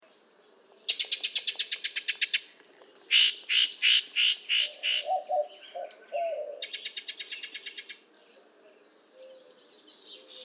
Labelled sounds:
Yellow-breasted Chat (Icteria virens)
- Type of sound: flight song, song
- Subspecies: auricollis
- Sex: male
- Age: adult
- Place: San Bernardino National Wildlife Refuge, Cochise County, Arizona, United States
- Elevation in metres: 1100
- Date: 2020-05-31 08:25
- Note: had been silent on a side limb 15 m up, then launched down to the mesquites with a flight song with audible wingbeats